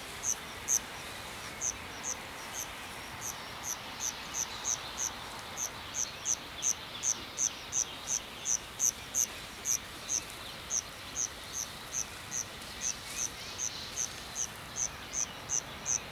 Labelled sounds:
Svercacheta siamensis
- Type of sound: calling song